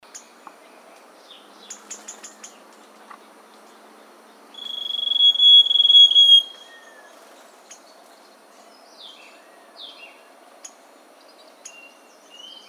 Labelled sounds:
Black-headed Sibia (Heterophasia desgodinsi)
- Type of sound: call, song
- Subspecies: robinsoni
- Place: east of Ho Tuyen Lam Lake, Dalat Plateau, Lam Ha District, Lâm Đồng, Vietnam
- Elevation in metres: 1500
- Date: 2014-03-08 14:28
- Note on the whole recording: Same bird as XC200933